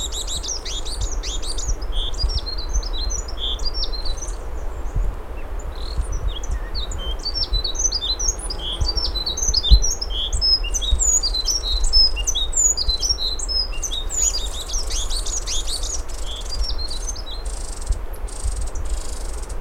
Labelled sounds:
Timberline Wren (Thryorchilus browni)
- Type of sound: song